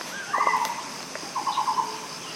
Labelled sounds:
Fairy Pitta (Pitta nympha)
- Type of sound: song
- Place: Zhongliao Township, Nantou County, Taiwan
- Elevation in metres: 240
- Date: 2013-05-02 10:00
- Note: The song is not typical, with only one note